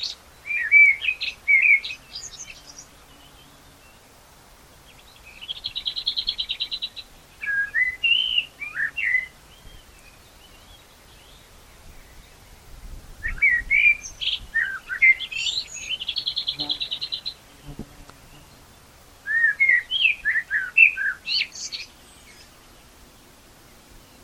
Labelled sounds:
Common Blackbird (Turdus merula)
- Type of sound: song